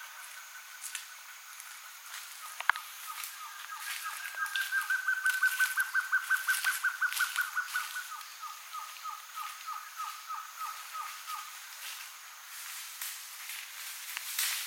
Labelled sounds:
Guianan Trogon (Trogon violaceus)
- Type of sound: call